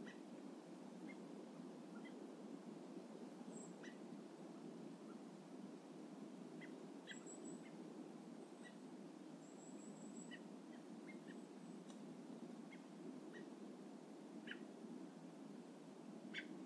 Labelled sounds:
Redwing (Turdus iliacus)
- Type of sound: call